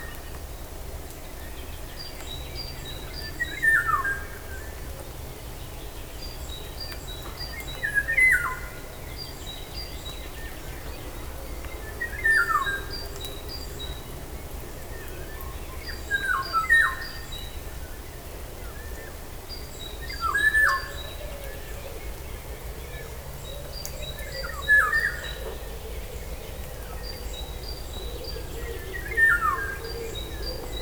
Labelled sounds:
Eurasian Golden Oriole (Oriolus oriolus)
- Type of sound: song